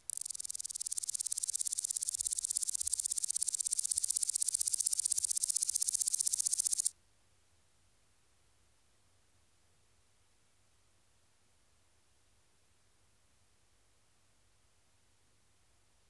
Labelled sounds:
Woodland Grasshopper (Omocestus rufipes)
- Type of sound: calling song